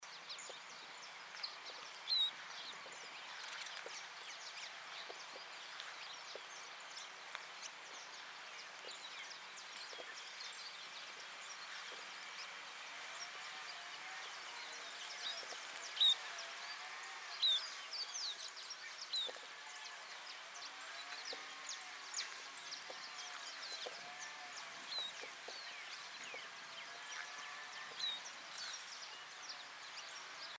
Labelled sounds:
Scaly-breasted Munia (Lonchura punctulata)
- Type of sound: call
- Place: North Kona (near Kailua-Kona), Hawaii County, Hawaii, United States
- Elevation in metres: 650
- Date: 2014-04-13 09:30
- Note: Flight calls (the plaintive 'clee') given in flight from a probable fledgeling flushing at my approach in grassy gully with some Eucalypts around beside golf course